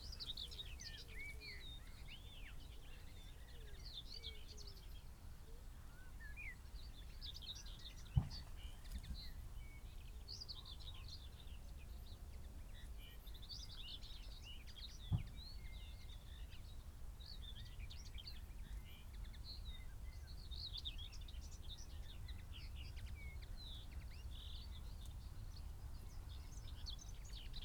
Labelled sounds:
Common Whitethroat (Curruca communis)
- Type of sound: song